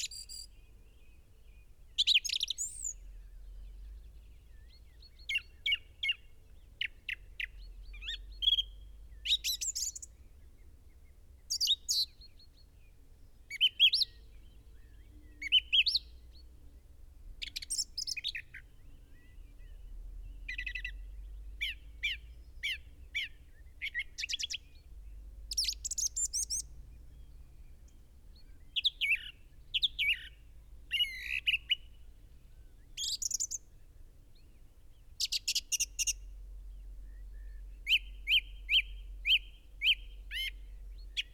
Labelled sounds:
Song Thrush (Turdus philomelos)
- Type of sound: song